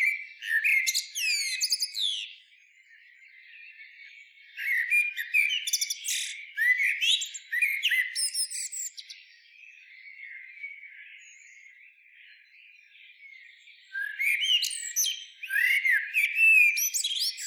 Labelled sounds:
Common Blackbird (Turdus merula)
- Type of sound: song